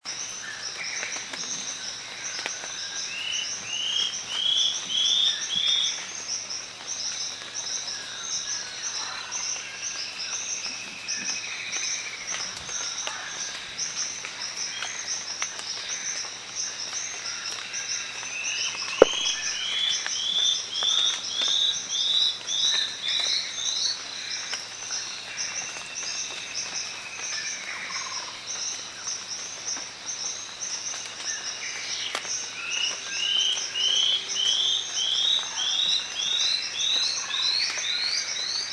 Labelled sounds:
Xingu Scale-backed Antbird (Willisornis vidua)
- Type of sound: song
- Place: Belo Monte, left bank of Rio Xingu, Pará, Brazil
- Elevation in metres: 100
- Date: 2008-04-24 08:00
- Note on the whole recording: terra firme forest